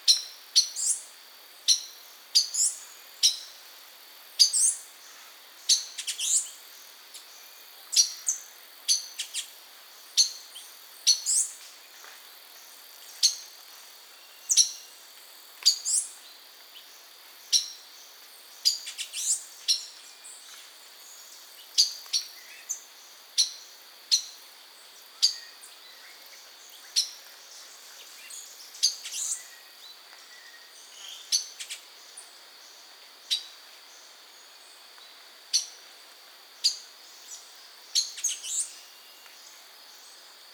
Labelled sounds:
Huallaga Tanager (Ramphocelus melanogaster)
- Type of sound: call